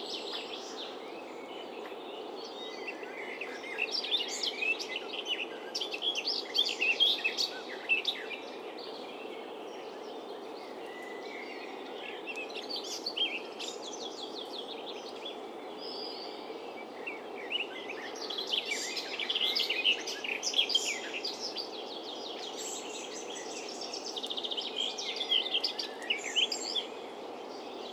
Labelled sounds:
Garden Warbler (Sylvia borin)
- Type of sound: song